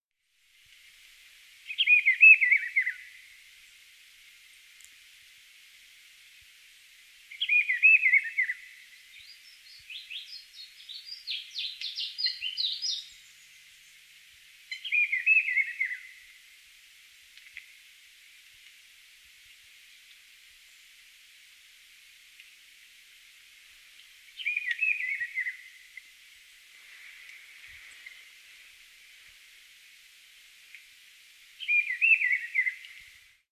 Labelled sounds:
Rufous-browed Peppershrike (Cyclarhis gujanensis)
- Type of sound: song
- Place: Carpish Tunnel, Huánuco, Peru
- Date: 2008-07-31 08:00
- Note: ID certainty 100%. (Archiv. tape 534 side A track 86 seq. A)